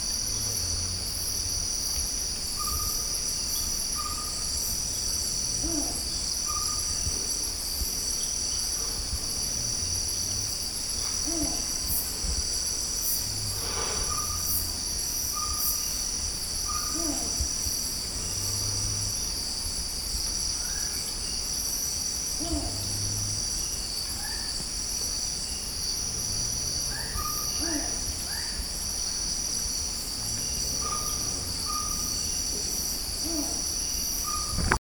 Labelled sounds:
Barred Eagle-Owl (Bubo sumatranus)